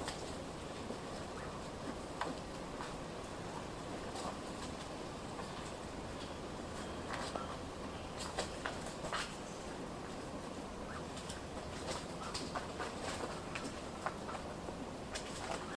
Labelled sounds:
Southern Cassowary (Casuarius casuarius)
- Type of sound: Brush-turkeys scraping and scratching